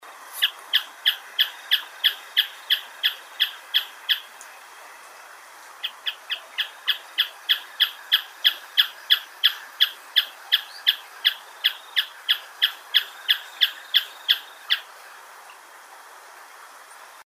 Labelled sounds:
Diamantina Tapaculo (Scytalopus diamantinensis)
- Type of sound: song
- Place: Ibicoara, Chapada Diamantina, Bahia, Brazil
- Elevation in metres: 1100
- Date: 2011-08-12